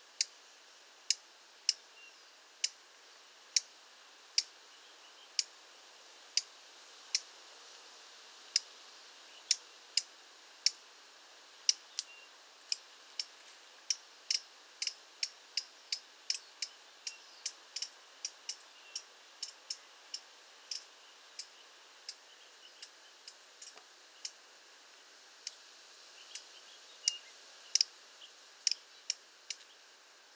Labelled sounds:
Brown-flanked Bush Warbler (Horornis fortipes)
- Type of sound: call